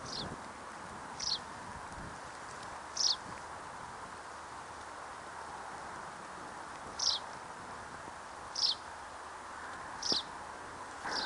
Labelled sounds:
Tawny Pipit (Anthus campestris)
- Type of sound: flight call
- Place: Hochfläche östlich Hochdorf an der Enz bei Ludwigsburg, Baden-Württemberg, Germany
- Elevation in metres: 340
- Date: 2014-08-29 08:30